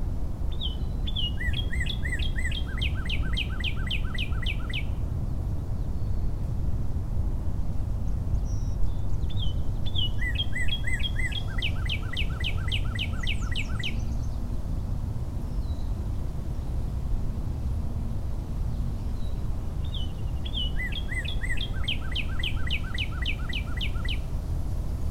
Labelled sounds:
Northern Cardinal (Cardinalis cardinalis)
- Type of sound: song